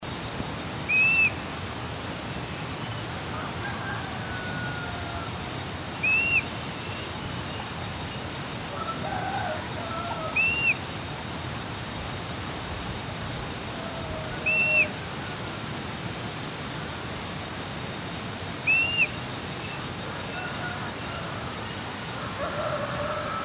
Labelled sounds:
Streak-throated Bush Tyrant (Myiotheretes striaticollis)
- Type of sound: call
- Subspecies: striaticollis
- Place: Azuay: upper Yunguilla Valley, Ecuador
- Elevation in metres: 1800
- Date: 1998-11-18 05:40